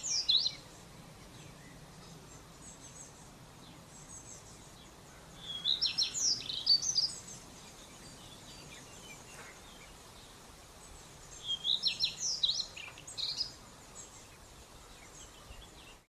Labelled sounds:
Common Redstart (Phoenicurus phoenicurus)
- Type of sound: song